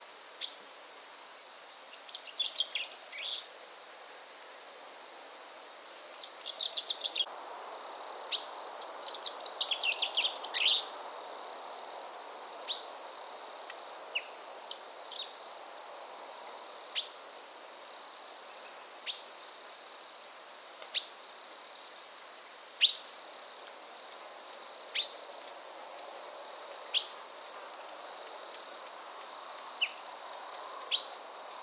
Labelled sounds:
Common Chaffinch (Fringilla coelebs)
- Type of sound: song
- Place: Quinçay, Vienne, Nouvelle-Aquitaine, France
- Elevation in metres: 140
- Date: 2020-08-12 18:45
- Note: Incomplete song. Rode ntg4+, zoom F1